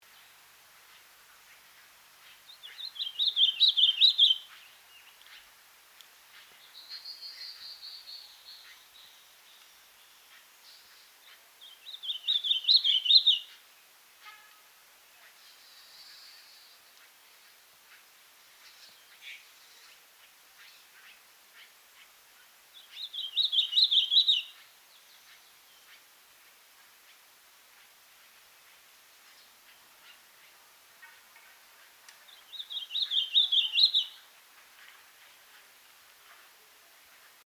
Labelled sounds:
Painted Whitestart (Myioborus pictus)
- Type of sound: song
- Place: Madera Canyon, Santa Cruz Co., Arizona, United States
- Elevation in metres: 1500
- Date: 2019-07-21 09:00
- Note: About 10m away in oak/juniper woodland